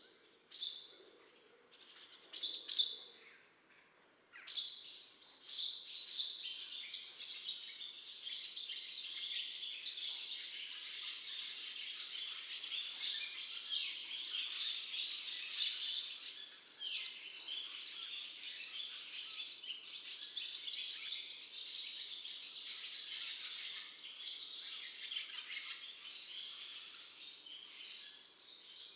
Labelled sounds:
Barn Swallow (Hirundo rustica)
- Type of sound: alarm call